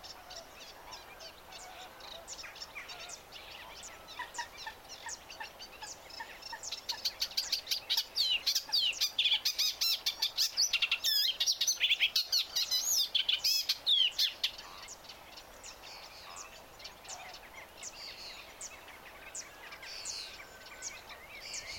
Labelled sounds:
Eurasian Reed Warbler (Acrocephalus scirpaceus)
- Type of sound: song
- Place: Fuente de Piedra (Laguna), Spain
- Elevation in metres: 420
- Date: 2020-05-21 08:30